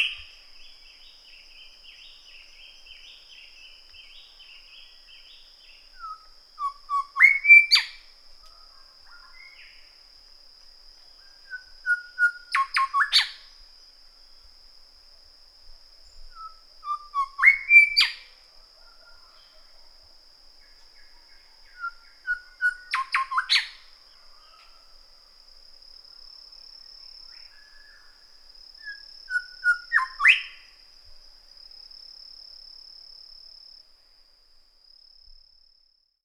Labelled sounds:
Rufous Shrikethrush (Colluricincla rufogaster)
- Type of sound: song